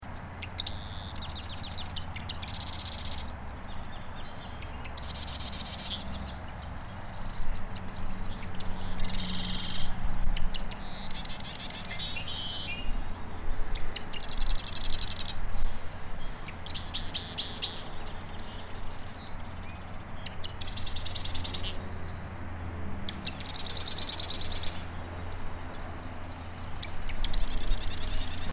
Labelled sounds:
Marsh Wren (Cistothorus palustris)
- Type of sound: song
- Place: Swan Lake, Victoria, Vancouver Island, BC, Canada
- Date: 2013-03-31 10:41